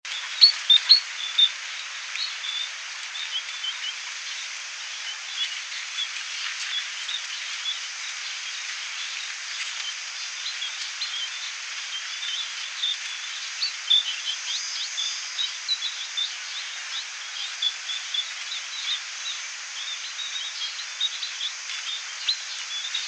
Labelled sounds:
Pale-headed Munia (Lonchura pallida)
- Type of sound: call, flight call
- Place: Senaru, North Lombok, West Nusa Tenggara, Indonesia
- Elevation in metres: 440
- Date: 2012-11-13 10:24
- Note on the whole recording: Small flock of birds in mature dryland rice. Best calls at the very beginning, after which the birds moved further away